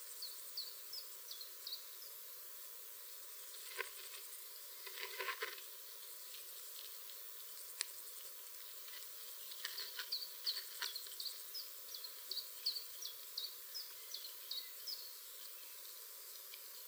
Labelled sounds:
Common Chiffchaff (Phylloscopus collybita)